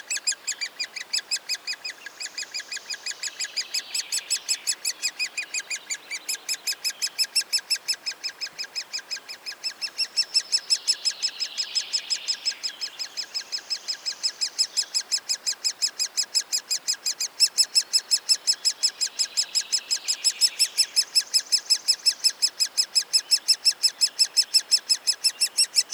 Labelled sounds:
Great Spotted Woodpecker (Dendrocopos major)
- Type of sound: begging call